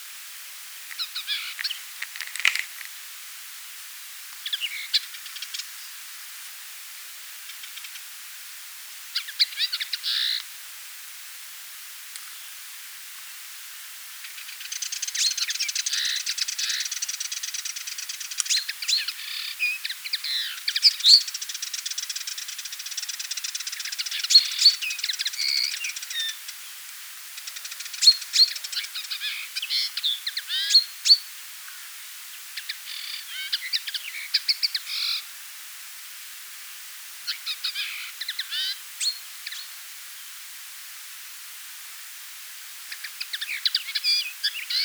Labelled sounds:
Common Linnet (Linaria cannabina)